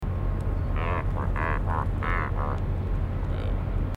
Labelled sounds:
Imperial Shag (Leucocarbo atriceps)
- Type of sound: call
- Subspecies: atriceps
- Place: Puerto de Comodoro Rivadavia, Chubut, Argentina
- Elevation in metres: 2
- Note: Nesting colony on a harbor breakwater